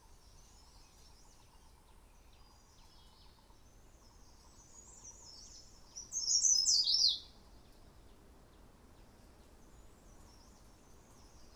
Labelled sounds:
Hainan Leaf Warbler (Phylloscopus hainanus)
- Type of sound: song